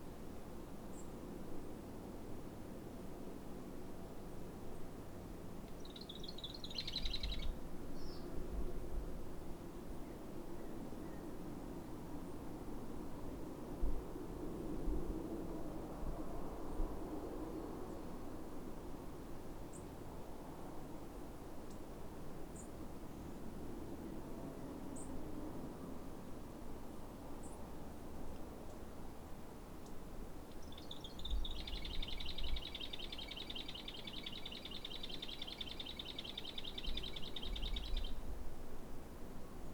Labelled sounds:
Scarlet-bellied Mountain Tanager (Anisognathus igniventris)
- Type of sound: song